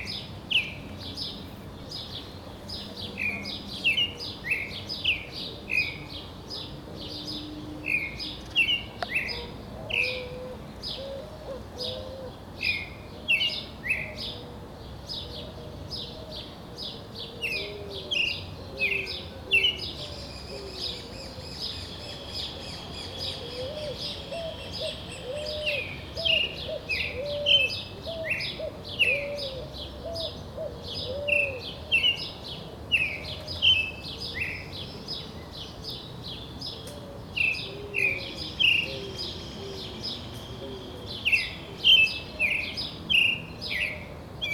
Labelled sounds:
Creamy-bellied Thrush (Turdus amaurochalinus)
- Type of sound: song